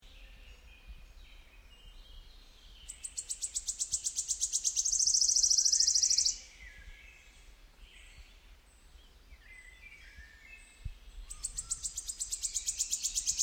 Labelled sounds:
Wood Warbler (Phylloscopus sibilatrix)
- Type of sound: song
- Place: Biebrza Marshes, Poland
- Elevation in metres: 110
- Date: 2008-06-04 5:41